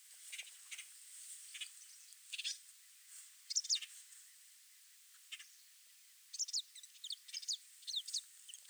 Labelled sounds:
Brown-and-yellow Marshbird (Pseudoleistes virescens)
- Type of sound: call
- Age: adult
- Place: Trilha do Talha-Mar, PARNA Lagoa do Peixe, Tavares, Rio Grande do Sul, Brazil
- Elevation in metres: 0
- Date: 2023-08-01